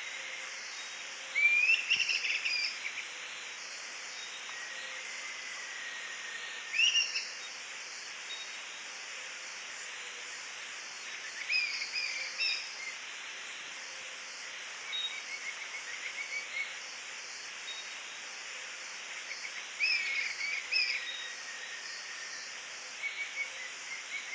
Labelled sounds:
Dusky-capped Flycatcher (Myiarchus tuberculifer)
- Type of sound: aggressive call, call
- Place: Igarapé Buritizal, Ilha do Curuá, Arquipélago do Bailique, Macapá, Amapá, Brazil
- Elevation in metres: 20
- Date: 1996-11-15 6:15
- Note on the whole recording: DCB 122-20